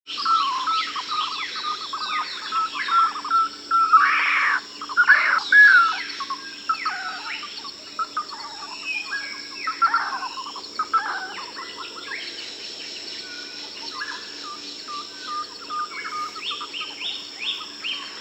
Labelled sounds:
Pale-vented Bush-hen (Amaurornis moluccana)
- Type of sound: call
- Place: Kingfisher Park Julatten, Atherton Tableland Qld, Australia
- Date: 2011-12-24 05:21